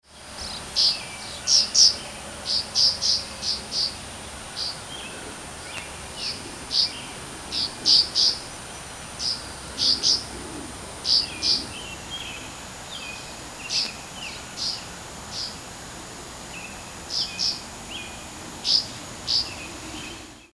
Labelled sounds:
Northern Rough-winged Swallow (Stelgidopteryx serripennis)
- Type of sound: alarm call
- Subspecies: serripennis
- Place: Twin Lakes Creek, Cumming, Georgia, United States
- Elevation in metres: 300
- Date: 2011-04-22 12:00